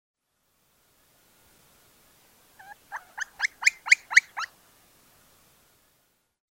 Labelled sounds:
Campo Flicker (Colaptes campestris)
- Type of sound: call
- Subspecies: campestroides
- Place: Alrededores de San Javier, Santa Fe, Argentina